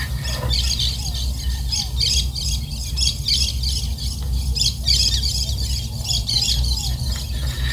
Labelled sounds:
Yellow-chevroned Parakeet (Brotogeris chiriri)
- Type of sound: song
- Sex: female, male
- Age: adult, juvenile
- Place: Goiânia, Goiânia, State of Goiás, Brazil
- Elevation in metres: 800
- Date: 2022-04-29 07:30